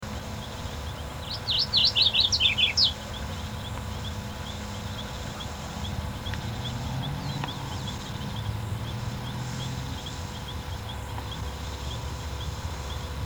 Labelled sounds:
Southern Yellowthroat (Geothlypis velata)
- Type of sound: song
- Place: Sauce Viejo, La Capital, Santa Fe, Argentina
- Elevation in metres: 20
- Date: 2002-09-20 15:00